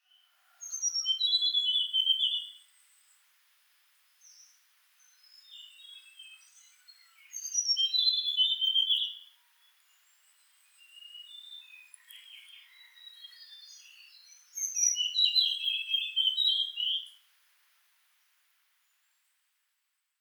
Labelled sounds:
Hainan Blue Flycatcher (Cyornis hainanus)
- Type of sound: song
- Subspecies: klossi
- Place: Tad Fane, Paksong KM38, Champasak, Laos
- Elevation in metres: 950
- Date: 2021-03-19 07:00
- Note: This ssp. alternatively assigned to Hainan Blue Flycatcher, C. hainanus